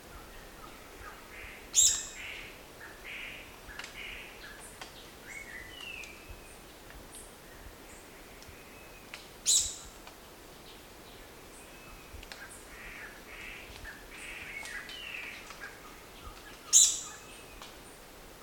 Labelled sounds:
Chestnut-belted Gnateater (Conopophaga aurita)
- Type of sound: call
- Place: Canaã dos Carajás, State of Pará, Brazil
- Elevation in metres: 600
- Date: 2022-03-23 07:00